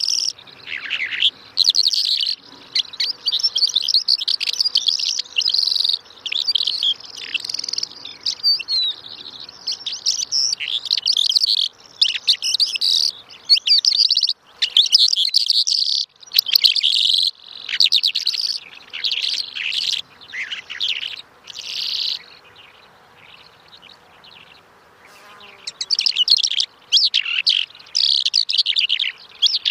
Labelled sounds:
Calandra Lark (Melanocorypha calandra)
- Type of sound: song